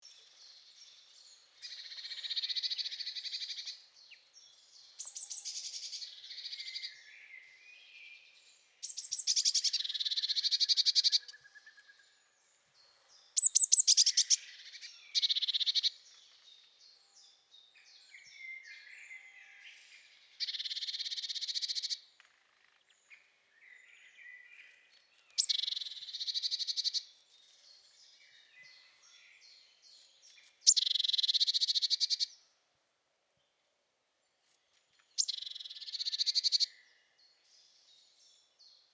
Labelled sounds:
Eurasian Blue Tit (Cyanistes caeruleus)
- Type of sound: alarm call, call
- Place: Chassey, Côte-d'Or, Bourgogne-Franche-Comté, France
- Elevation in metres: 340
- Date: 2023-04-20 09:00